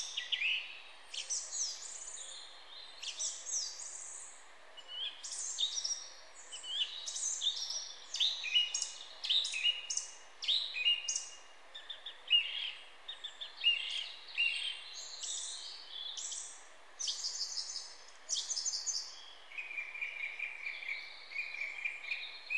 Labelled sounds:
Song Thrush (Turdus philomelos)
- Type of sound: song